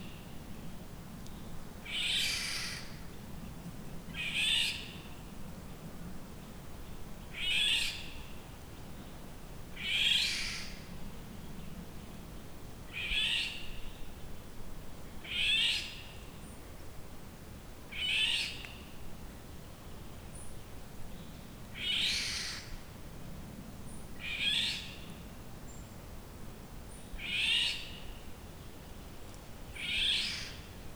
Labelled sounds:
Eurasian Golden Oriole (Oriolus oriolus)
- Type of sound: alarm call